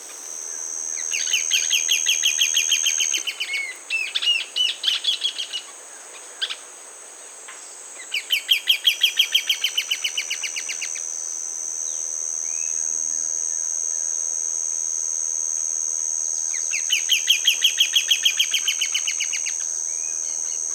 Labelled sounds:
Dusky Antbird (Cercomacroides tyrannina)
- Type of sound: song
- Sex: female, male
- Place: Old Gamboa Road, Panama Province, Panama
- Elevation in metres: 90
- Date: 2019-01-24 17:00